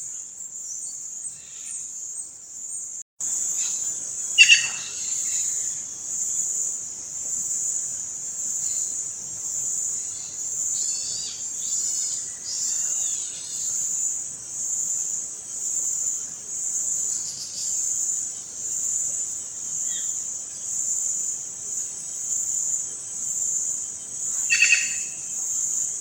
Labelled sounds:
Black-chested Jay (Cyanocorax affinis)
- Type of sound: song